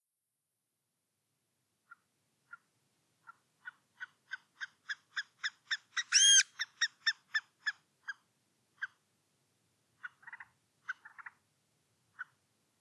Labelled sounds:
White-tailed Ptarmigan (Lagopus leucura)
- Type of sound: call, song
- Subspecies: peninsularis
- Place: Yukon, Unorganized, Yukon, Yukon Territory, Canada
- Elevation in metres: 1700
- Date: 2018-06-07 06:30